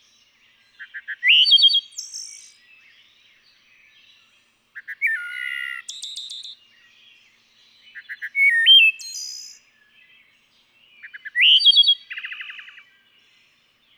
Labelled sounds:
Wood Thrush (Hylocichla mustelina)
- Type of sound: dawn song